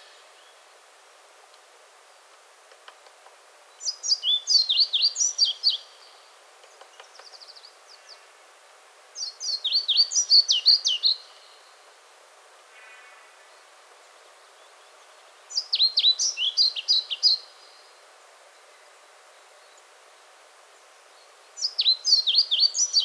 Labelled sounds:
European Pied Flycatcher (Ficedula hypoleuca)
- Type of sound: song